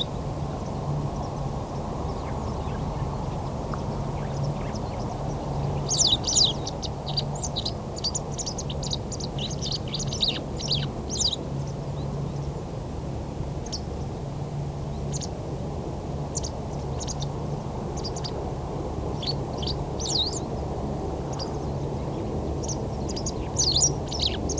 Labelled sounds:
White Wagtail (Motacilla alba)
- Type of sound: autumn singing